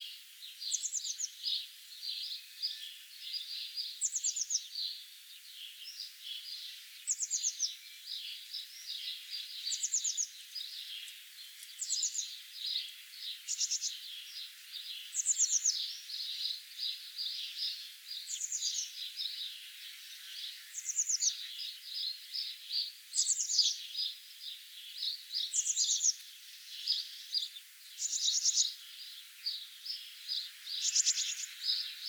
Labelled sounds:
Eurasian Blue Tit (Cyanistes caeruleus)
- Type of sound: call
- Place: Augsburg, Vogelmauer 13, Germany
- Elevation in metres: 480
- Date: 2015-04-16
- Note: of my backhouse to neightbours garden